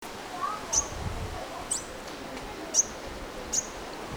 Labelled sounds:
Black-throated Sunbird (Aethopyga saturata)
- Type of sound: call
- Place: Bukit Fraser, border of Pahang and Selangor, Malaysia
- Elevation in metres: 1300
- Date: 2009-09-25 11:00